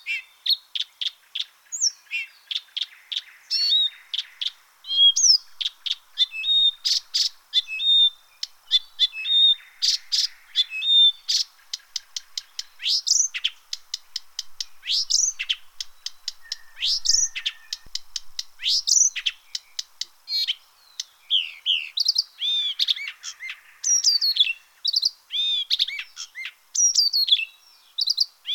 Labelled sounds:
Blyth's Reed Warbler (Acrocephalus dumetorum)